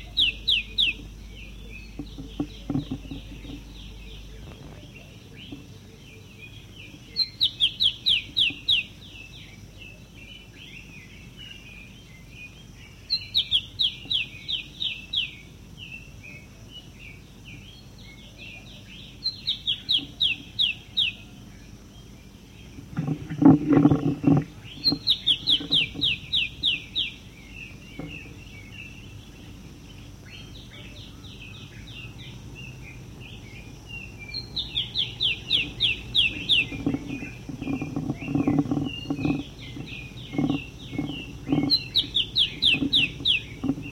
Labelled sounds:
Splendid Sunbird (Cinnyris coccinigastrus)
- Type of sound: song